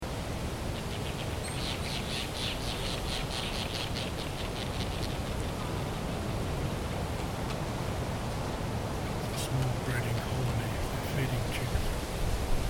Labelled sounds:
White Tern (Gygis alba)
- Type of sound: begging call, call
- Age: adult
- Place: West Island, Cocos Islands, Australia
- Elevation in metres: 10
- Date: 2015-09-11 08:30
- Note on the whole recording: Background is surf and wind in casuarina trees. Recorded with Zoom H2n digital recorder in .wav format; normalized; later converted to mp3